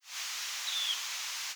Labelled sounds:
Dunlin (Calidris alpina)
- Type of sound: nocturnal flight call
- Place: Offenbach (near Langen), Darmstadt, Hessen, Germany
- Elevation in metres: 100
- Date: 2022-09-23 06:00